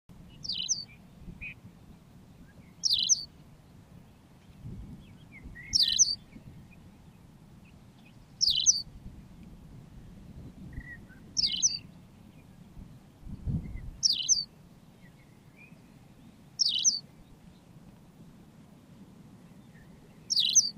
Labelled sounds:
Tawny Pipit (Anthus campestris)
- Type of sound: song
- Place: Oder-Spree (near Spreenhagen), Brandenburg, Germany
- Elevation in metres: 40
- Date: 2015-05-17 06:25